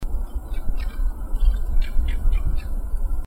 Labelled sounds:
Crested Caracara (Caracara plancus)
- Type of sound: song
- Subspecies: plancus
- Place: Porto Ferreira, São Paulo, Brazil
- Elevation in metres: 600
- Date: 2010-11-09 09:00
- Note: FNJV 30185